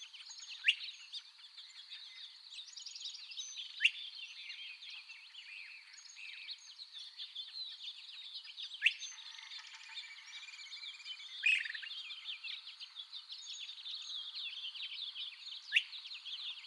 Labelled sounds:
Brown-crested Flycatcher (Myiarchus tyrannulus)
- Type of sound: call